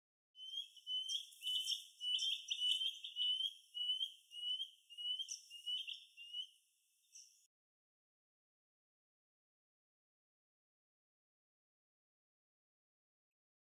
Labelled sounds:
Shining Bronze Cuckoo (Chrysococcyx lucidus)
- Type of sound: call
- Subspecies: lucidus
- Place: Herdsman Lake, City of Stirling, Western Australia, Australia
- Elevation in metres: 10
- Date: 2020-11-15 07:00
- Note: Recording not modified apart from some removal of background noise. One bird calling from an elevated position, approximately 2m off the ground. Very close to recordist. Weather clear, with only some cloud cover (<20%)